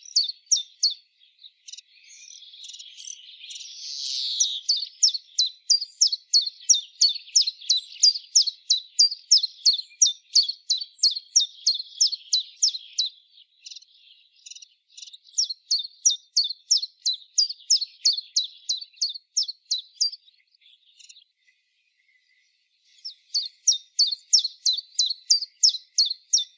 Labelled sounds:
Common Chiffchaff (Phylloscopus collybita)
- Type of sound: song